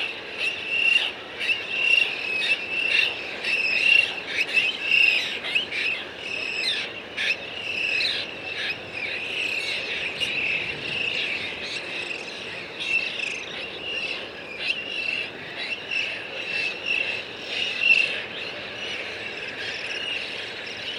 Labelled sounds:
Cassin's Auklet (Ptychoramphus aleuticus)
- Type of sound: song